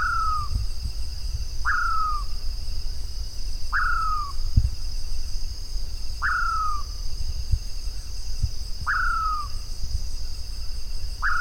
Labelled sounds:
Ocellated Poorwill (Nyctiphrynus ocellatus)
- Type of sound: song